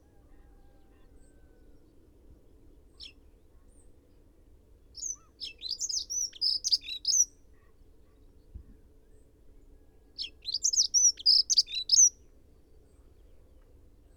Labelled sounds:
Dunnock (Prunella modularis)
- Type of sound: song